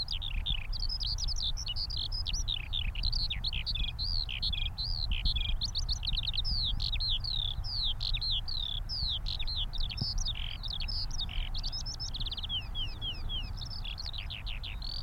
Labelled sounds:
Eurasian Skylark (Alauda arvensis)
- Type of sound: song
- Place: Abbotscliffe (near Capel-le-Ferne), Kent, England, United Kingdom
- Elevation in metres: 140
- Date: 2023-05-07 09:30